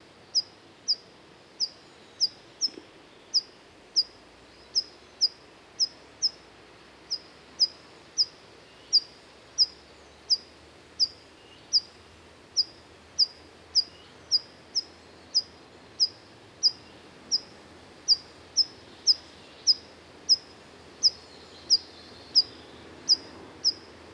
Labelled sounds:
Tree Pipit (Anthus trivialis)
- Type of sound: alarm call
- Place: Bolam, Northumberland, England, United Kingdom
- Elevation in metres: 130
- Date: 1986-06-26 11:00